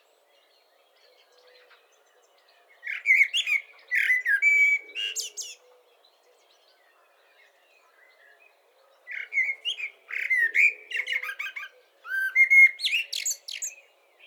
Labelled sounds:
Common Blackbird (Turdus merula)
- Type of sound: song